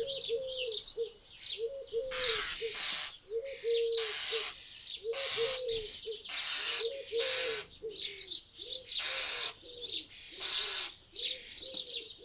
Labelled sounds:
House Sparrow (Passer domesticus)
- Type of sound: call